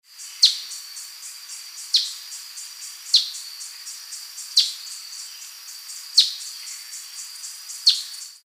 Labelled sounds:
Ruby-crowned Tanager (Tachyphonus coronatus)
- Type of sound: song
- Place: Reserva Yacutinga Lodge, Misiones, Argentina